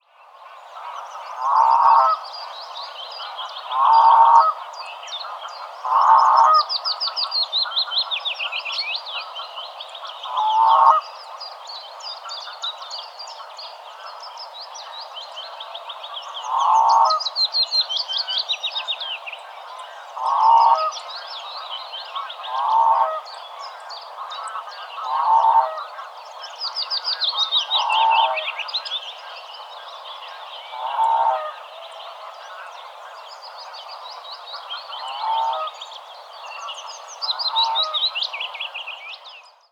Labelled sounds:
Canada Goose (Branta canadensis)
- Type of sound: call
- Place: Fiel-Sued, Dithmarschen, Schleswig-Holstein, Germany
- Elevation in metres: 1
- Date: 2011-04-11
- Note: In degenerated bog and wet pastures with shrubs and reeds